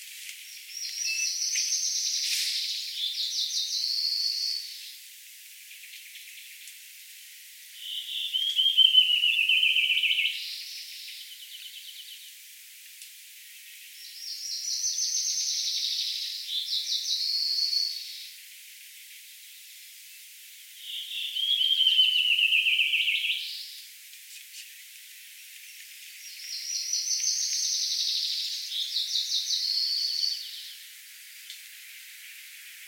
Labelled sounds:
Stripe-throated Jery (Neomixis striatigula)
- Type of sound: song
- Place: Moramanga, Toamasina, Madagascar
- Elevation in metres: 1000
- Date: 2015-11-12 09:00